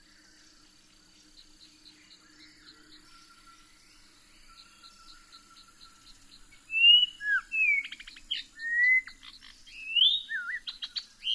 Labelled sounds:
Fire-crested Alethe (Alethe castanea)
- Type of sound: song